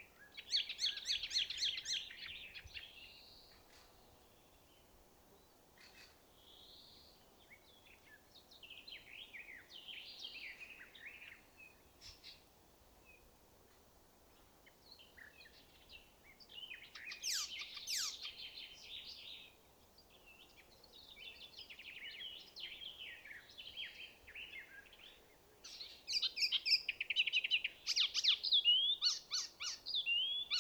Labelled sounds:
Icterine Warbler (Hippolais icterina)
- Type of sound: song